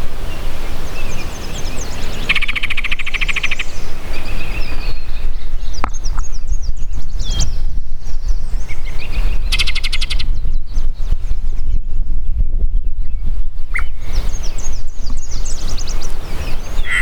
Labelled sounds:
Yellow-breasted Chat (Icteria virens)